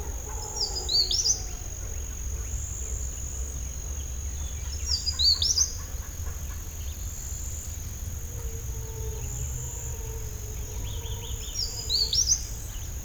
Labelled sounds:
Isthmian Wren (Cantorchilus elutus)
- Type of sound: song